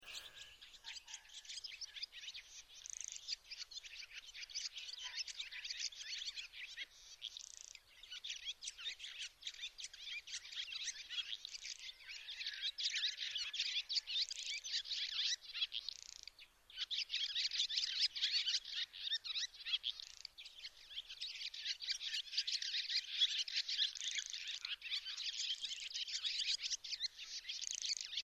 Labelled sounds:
Barn Swallow (Hirundo rustica)
- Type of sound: song
- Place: 五四医院 (near Shanghai), Fengxian, Shang Hai Shi, China
- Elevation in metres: 10
- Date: 2018-03-18 12:00